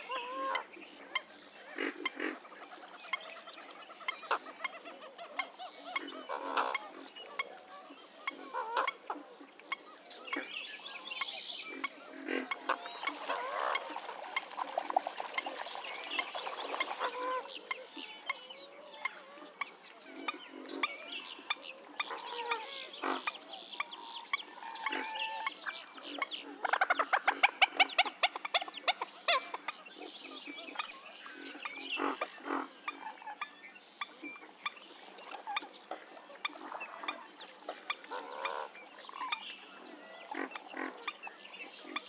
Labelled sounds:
Purple Gallinule (Porphyrio martinica)